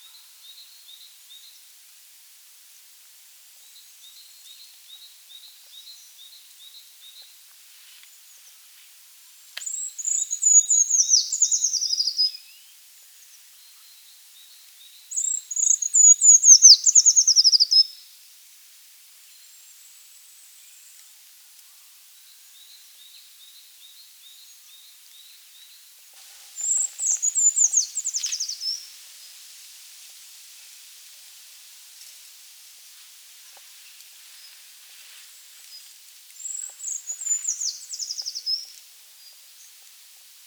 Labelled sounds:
Eurasian Treecreeper (Certhia familiaris)
- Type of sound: song